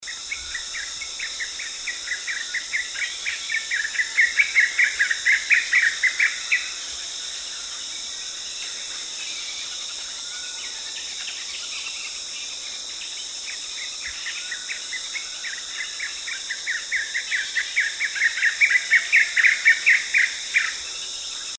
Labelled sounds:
Yellow-whiskered Greenbul (Eurillas latirostris)
- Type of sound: song
- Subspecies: latirostris
- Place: Korup National Park, Cameroon
- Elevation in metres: 100
- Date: 2012-03-30
- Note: Singing from mixed understory in primary forest